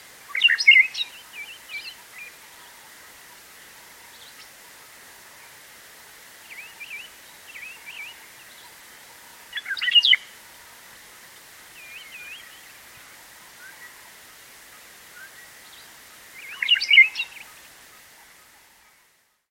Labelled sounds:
Black-bellied Starling (Notopholia corusca)